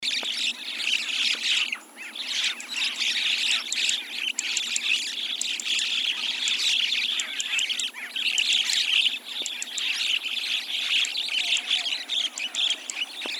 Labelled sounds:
Great Myna (Acridotheres grandis)
- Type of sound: call
- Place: Chhrieave, nr Siem Reap, Cambodia
- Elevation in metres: 10
- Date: 2013-03-13 10:03
- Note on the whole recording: Small flock feeding in cut, dry paddy. Same birds as on XC157254